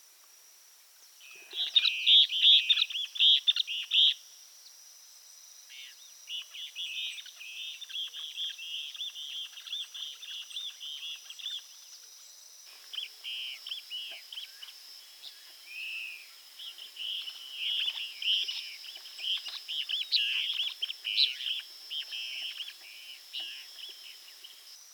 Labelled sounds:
Yellow-bellied Elaenia (Elaenia flavogaster)
- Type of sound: call